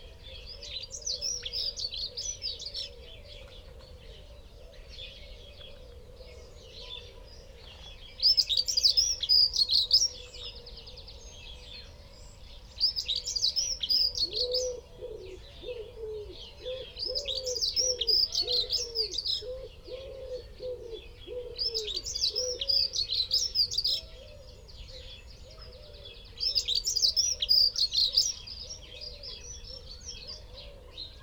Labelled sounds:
Dunnock (Prunella modularis)
- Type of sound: song
- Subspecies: modularis
- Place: Ryedale District (near Helperthorpe), North Yorkshire, England, United Kingdom
- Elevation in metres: 80
- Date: 2019-03-26 05:43